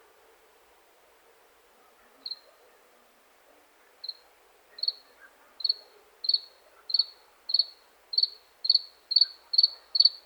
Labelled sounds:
Bluethroat (Luscinia svecica)
- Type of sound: song